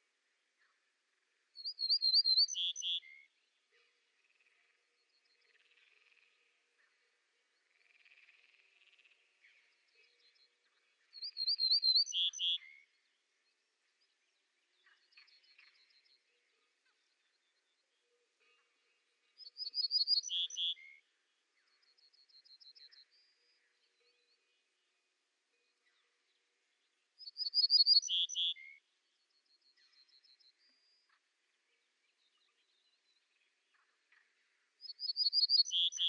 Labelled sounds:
Ortolan Bunting (Emberiza hortulana)
- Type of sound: song